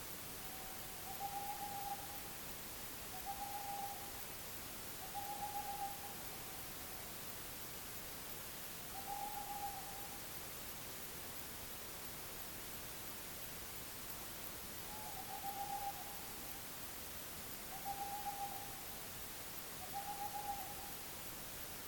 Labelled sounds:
Boreal Owl (Aegolius funereus)